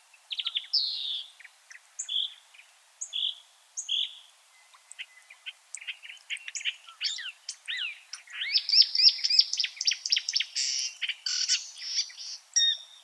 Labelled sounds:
Marsh Warbler (Acrocephalus palustris)
- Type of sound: song